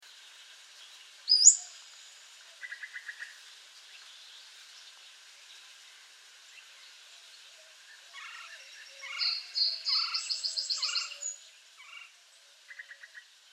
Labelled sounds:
Pacific-slope Flycatcher (Empidonax difficilis)
- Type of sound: call
- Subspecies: difficilis
- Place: San Bernardino National Wildlife Refuge, Cochise County, Arizona, United States
- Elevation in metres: 1100
- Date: 2019-05-28 06:42